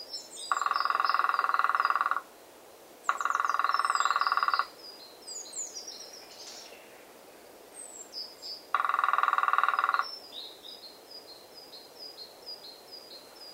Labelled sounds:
Lesser Spotted Woodpecker (Dryobates minor)
- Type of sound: Drumming